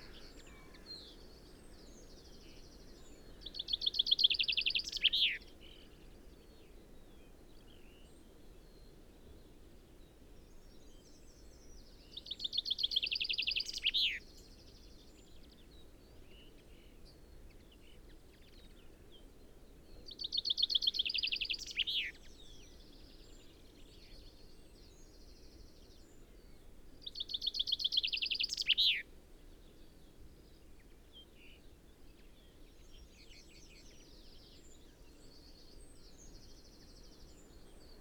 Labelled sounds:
Common Chaffinch (Fringilla coelebs)
- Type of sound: song